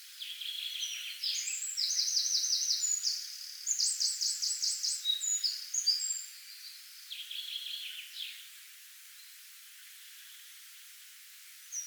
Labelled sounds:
Eurasian Wren (Troglodytes troglodytes)
- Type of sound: song